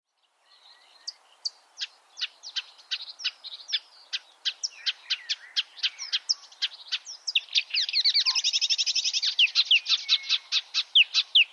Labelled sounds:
Marsh Warbler (Acrocephalus palustris)
- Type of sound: song
- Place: Netherlands Buytenpark west, Zoetermeer, ZH, Netherlands
- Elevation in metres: -4
- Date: 2013-06-06 05:35